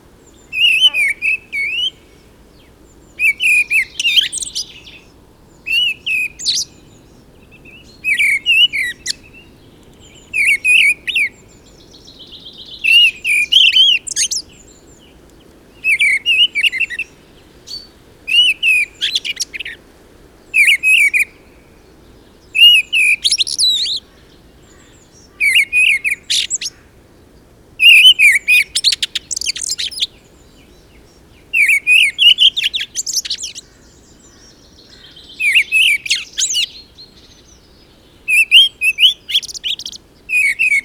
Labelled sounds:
Mistle Thrush (Turdus viscivorus)
- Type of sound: song
- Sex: male
- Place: Ryedale District (near West Lutton), North Yorkshire, England, United Kingdom
- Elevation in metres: 100
- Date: 2012-03-09 07:56
- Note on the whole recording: Mistle thrush soundscape ... not filtered ... parabolic ... background noise